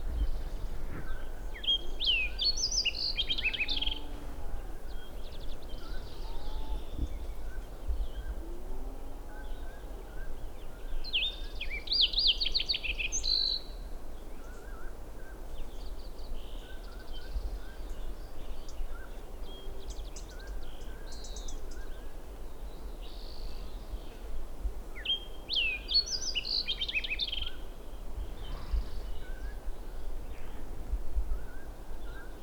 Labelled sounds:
Thick-billed Fox Sparrow (Passerella megarhyncha)
- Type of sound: song
- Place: Antelope Valley, Sierra County, California, United States
- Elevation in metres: 1620
- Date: 2010-06-15 06:45